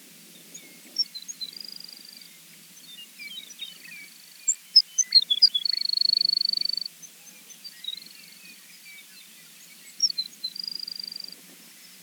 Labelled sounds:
Baird's Sparrow (Centronyx bairdii)
- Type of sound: song